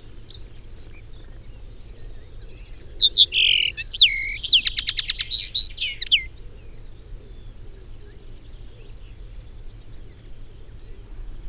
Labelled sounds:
Common Linnet (Linaria cannabina)
- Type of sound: song